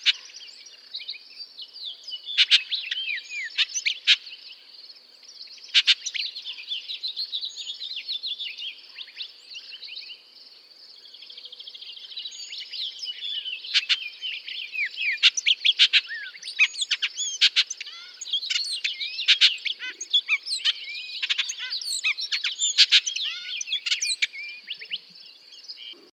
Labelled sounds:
Bullock's Oriole (Icterus bullockii)